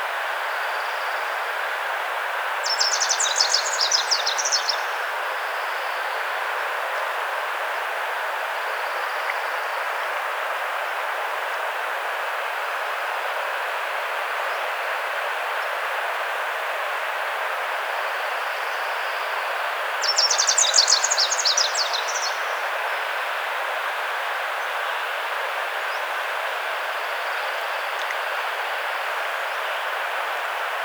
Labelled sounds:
Rufous-crowned Sparrow (Aimophila ruficeps)
- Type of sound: song